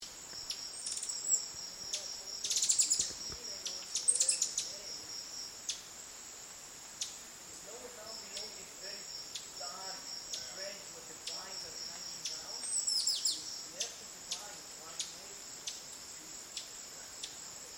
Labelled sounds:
Fiery Topaz (Topaza pyra)
- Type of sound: song
- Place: Shiripuno Lodge & Shiripuno Research Center, Ecuador
- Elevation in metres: 230
- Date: 2013-12-27 13:30